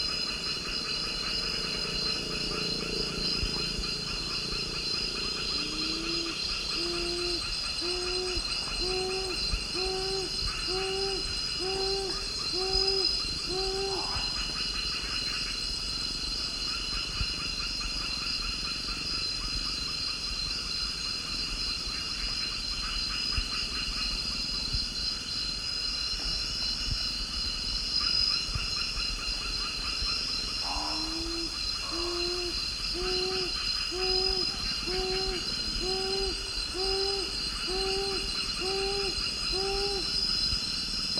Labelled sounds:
Papuan Frogmouth (Podargus papuensis)
- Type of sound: song